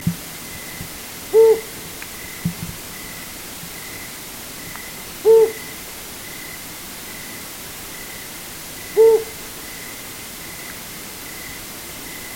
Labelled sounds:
Flammulated Owl (Psiloscops flammeolus)
- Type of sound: call
- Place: Islip Saddle, San Gabriel Mountains, Los Angeles County, California, United States
- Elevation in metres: 2000
- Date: 2017-07-14 22:29